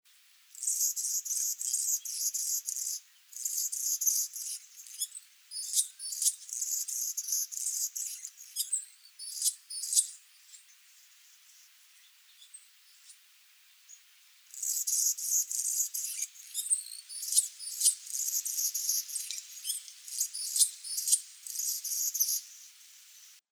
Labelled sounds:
Anna's Hummingbird (Calypte anna)
- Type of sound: song
- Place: Portal, Arizona, United States
- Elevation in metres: 1400
- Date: 2008-10-02 10:27
- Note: song of wintering bird